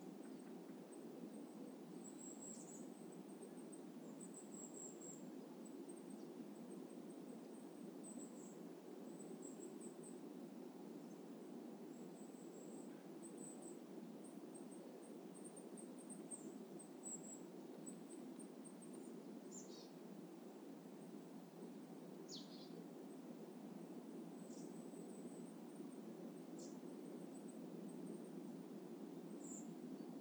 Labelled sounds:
Marsh Tit (Poecile palustris)
- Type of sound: call